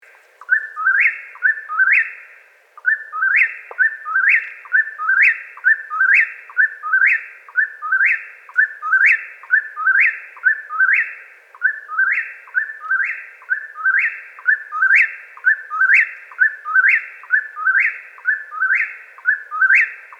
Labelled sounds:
Eastern Whip-poor-will (Antrostomus vociferus)
- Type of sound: song
- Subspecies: vociferus
- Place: Buffalo National River, Madison Co., Arkansas, United States
- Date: 2009-04-26 05:15